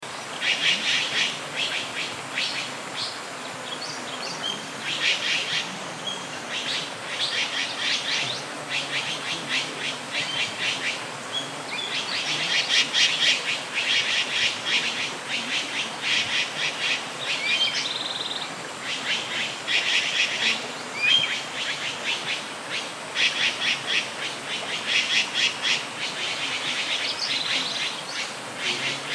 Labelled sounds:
Red-billed Blue Magpie (Urocissa erythroryncha)
- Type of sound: call, song
- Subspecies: erythroryncha
- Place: China c6km NNW of Changqing town, Shaanxi, China
- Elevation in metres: 1180
- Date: 2012-06-24 16:40